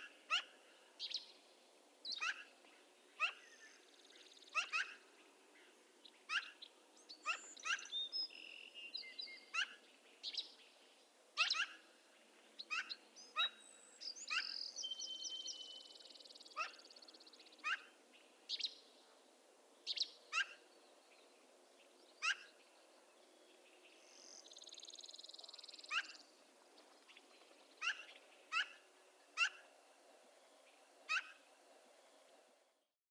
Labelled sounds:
Black-billed Magpie (Pica hudsonia)
- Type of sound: call